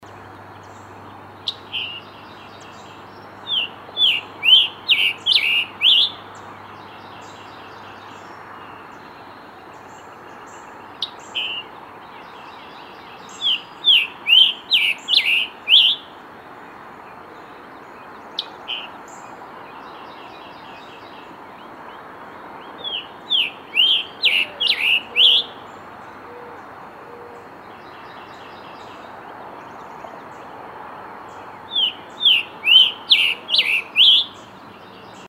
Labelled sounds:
Scarlet Tanager (Piranga olivacea)
- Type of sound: call, song
- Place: Sharp's Ridge Memorial Park, Knoxville, Tennessee, United States
- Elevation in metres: 300
- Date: 2012-05-20